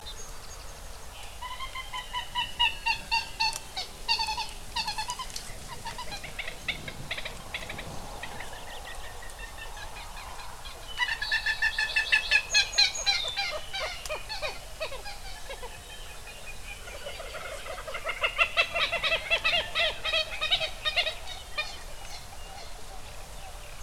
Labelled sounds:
Common Gallinule (Gallinula galeata)
- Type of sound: ID certainty 100%. (Archiv. tape 169 side B track 13 seq. A)